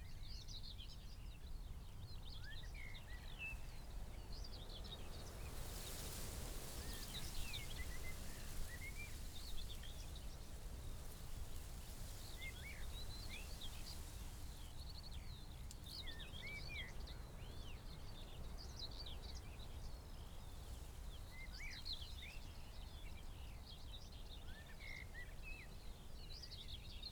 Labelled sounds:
Common Whitethroat (Curruca communis)
- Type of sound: song